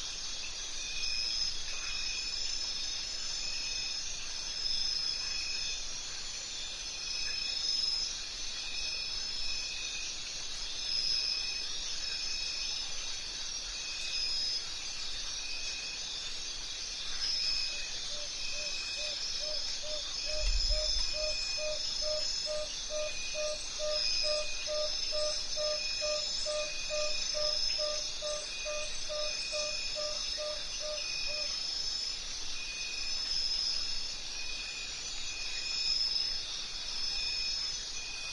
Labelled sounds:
Tawny-bellied Screech Owl (Megascops watsonii)
- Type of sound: song